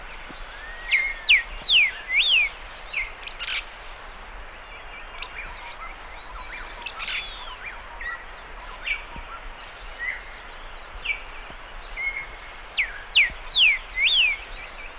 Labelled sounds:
Streaked Saltator (Saltator striatipectus)
- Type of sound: song
- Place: Darien Cana, Panama
- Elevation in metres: 600
- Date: 1995-04-15 06:45
- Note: ID certainty 100%. (Archiv. tape 28 side B track 48 seq. A)